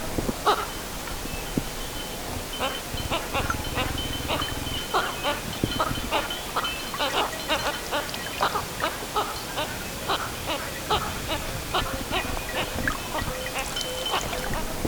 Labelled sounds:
Western Cattle Egret (Bubulcus ibis)
- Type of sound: call
- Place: Kilombero river (sailing on the river), near Ifakara bridge, Ulanga, Morogoro Region, Tanzania
- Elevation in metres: 245
- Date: 2019-07-25 15:28